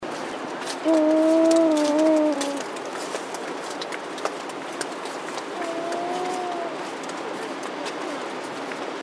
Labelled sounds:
Wedge-tailed Shearwater (Ardenna pacifica)
- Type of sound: call
- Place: Kilauea, Kauai County, Hawaii, United States
- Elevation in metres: 10
- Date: 2014-04-09 10:30
- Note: Natural vocalizations of one of two birds (same as in XC174963) at nest burrow beside path with a response from an unseen bird at a more distant burrow